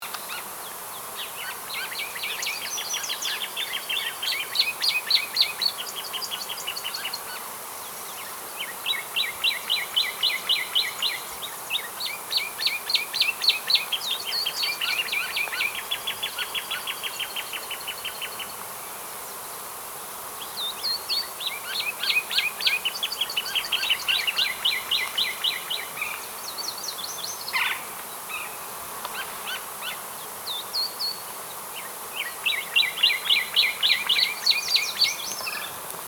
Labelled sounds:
Northern Cardinal (Cardinalis cardinalis)
- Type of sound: song
- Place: Date Creek Ranch (Private), Yavapai County, Arizona, United States
- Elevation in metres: 900
- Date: 2022-04-17 11:00